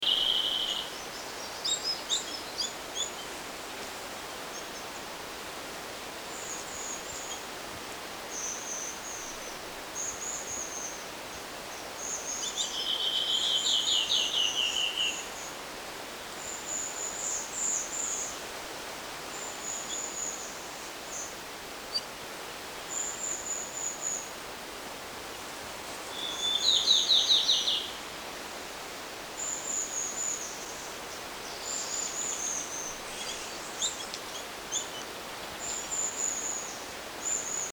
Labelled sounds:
Velvet Asity (Philepitta castanea)
- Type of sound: call
- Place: Ranomafana National Park, Madagascar
- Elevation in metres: 950
- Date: 1993-10-21
- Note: Previously published on AVoCet as AV10333. Certainty: 100%. ID determined by: seen. GPS: Google Earth